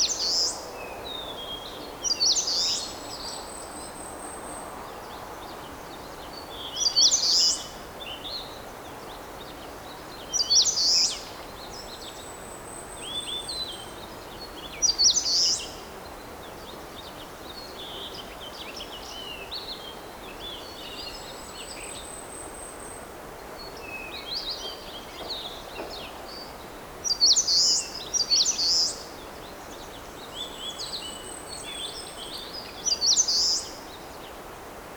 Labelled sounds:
Eastern Crowned Warbler (Phylloscopus coronatus)
- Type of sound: call